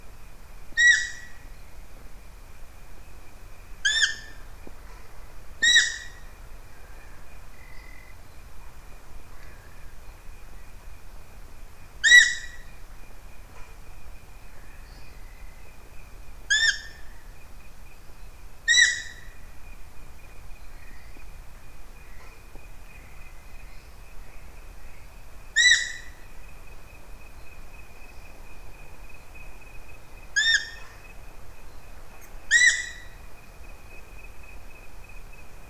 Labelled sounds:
Stygian Owl (Asio stygius)
- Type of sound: call
- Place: Yacambu NP, Lara, Venezuela
- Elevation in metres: 1300
- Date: 1997-03-08 05:00
- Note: ID certainty 70%. (Archiv. tape 54 side A track 1 seq. A)